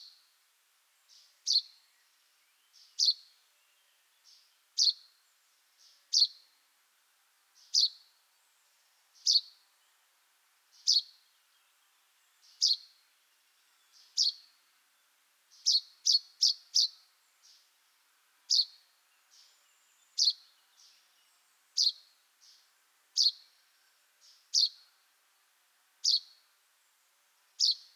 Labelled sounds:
Common Chaffinch (Fringilla coelebs)
- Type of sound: begging call
- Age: juvenile
- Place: Paslières, Puy-de-Dôme, Auvergne-Rhône-Alpes, France
- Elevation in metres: 400
- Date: 2019-05-31 14:30
- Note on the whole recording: Fledgeling begging from a tree; the father is perched nearby and probably the one answering. Distance: <2m Equipment: Tascam DR-100mkIII + Sennheiser ME-66/K6 + Rycote Windjammer Edits: -12dB high-pass filter at 2500Hz